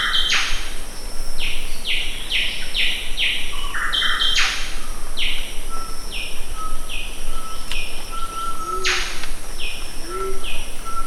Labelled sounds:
Oriole Whistler (Pachycephala orioloides)
- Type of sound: song